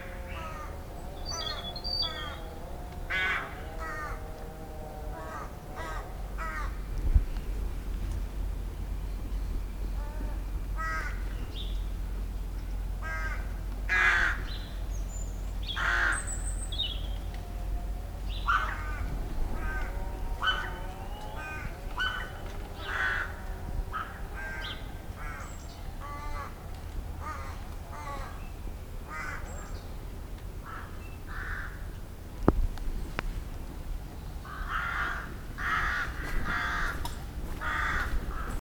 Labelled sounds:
Rook (Corvus frugilegus)
- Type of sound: call